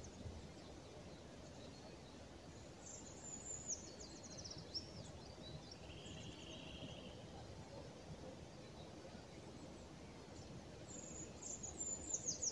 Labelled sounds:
Eurasian Treecreeper (Certhia familiaris)